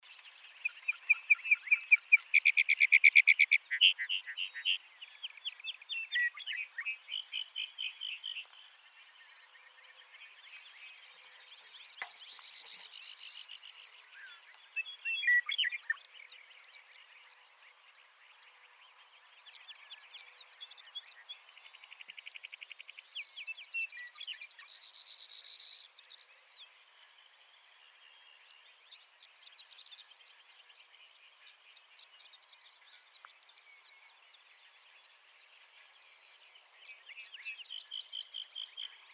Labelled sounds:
Lark Bunting (Calamospiza melanocorys)
- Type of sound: song
- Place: Pawnee National Grassland, Colorado, United States
- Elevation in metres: 1500
- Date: 2014-06-04 06:36